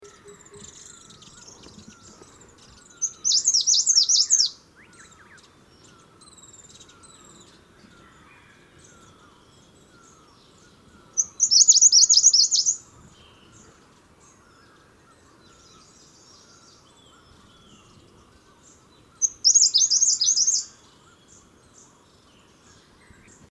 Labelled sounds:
Blyth's Leaf Warbler (Phylloscopus reguloides)
- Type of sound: song
- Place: Lama Camp, near Eaglenest WLS, Arunachal Pradesh, India
- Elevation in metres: 2400
- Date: 2019-04-22 06:30